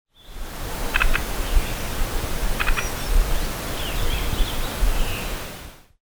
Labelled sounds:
White-browed Bush Robin (Tarsiger indicus)
- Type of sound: call
- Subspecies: formosanus
- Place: Yushan National Park, Taiwan
- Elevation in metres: 3000
- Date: 2009-06-11 08:00
- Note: the 'kakaka' call